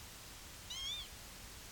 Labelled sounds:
Northern Lapwing (Vanellus vanellus)
- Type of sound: nocturnal flight call
- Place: Arrondissement de Poitiers (near Liniers), Vienne, Nouvelle-Aquitaine, France
- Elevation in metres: 130
- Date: 2021-10-26 23:30